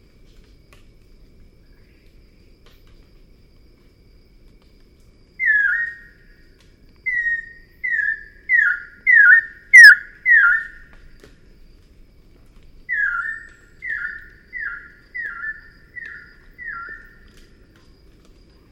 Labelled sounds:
Anjouan Scops Owl (Otus capnodes)